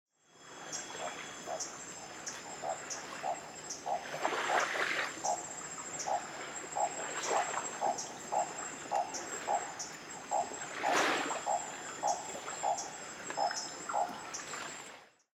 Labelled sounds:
Large-tailed Nightjar (Caprimulgus macrurus)
- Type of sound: song
- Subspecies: schlegelii
- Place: near Marandan Weser, Batanta, Indonesia
- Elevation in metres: 30
- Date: 2019-08-24 18:30